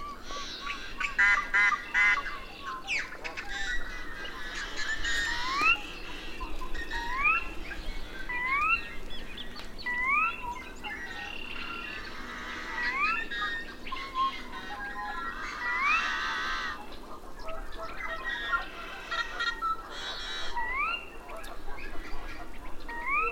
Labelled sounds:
Yellow-headed Blackbird (Xanthocephalus xanthocephalus)